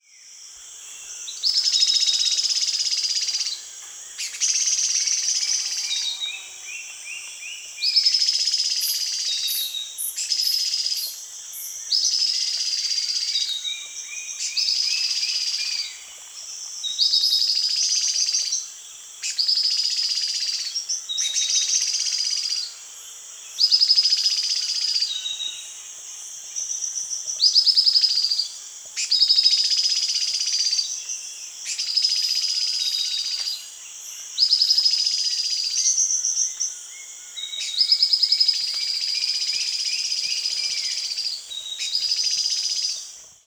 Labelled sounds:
White-lored Tyrannulet (Ornithion inerme)
- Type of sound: call
- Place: AM-354, Km 18, Careiro, Amazonas, Brazil
- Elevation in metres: 40
- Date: 2019-03-27 06:45